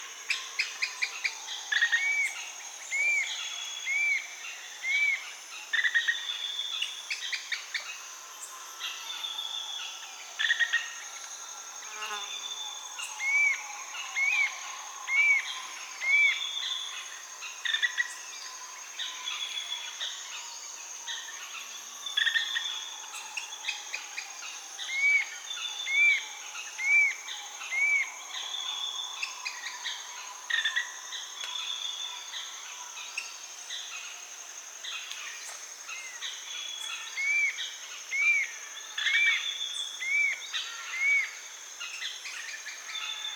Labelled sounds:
Sclater's Antwren (Myrmotherula sclateri)
- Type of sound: song
- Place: Concessie Maderera, Nicolas Suarez, Departamento de Pando, Bolivia
- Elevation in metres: 320
- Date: 2021-10-14 06:25